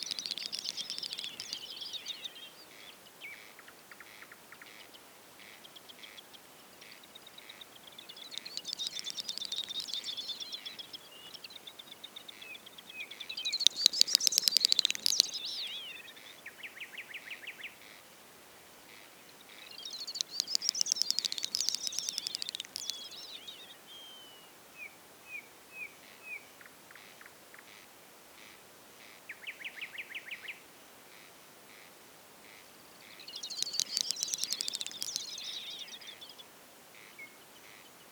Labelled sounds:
Great Snipe (Gallinago media)
- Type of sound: song